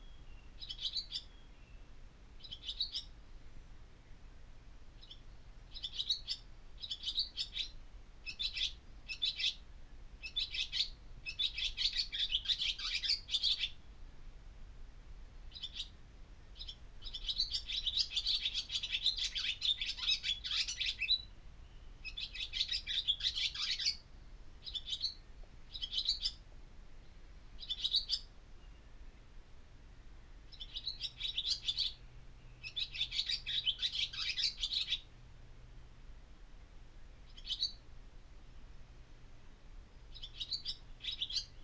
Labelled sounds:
Barn Swallow (Hirundo rustica)